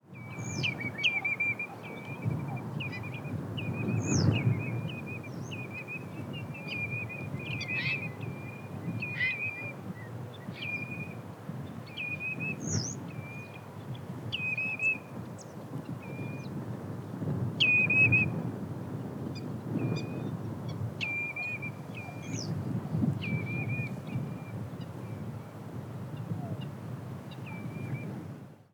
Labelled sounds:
Common Redshank (Tringa totanus)
- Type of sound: flight call
- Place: Salinas da Ribeira do Almargem, Tavira, Faro, Portugal
- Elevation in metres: 0
- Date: 2021-06-26 20:05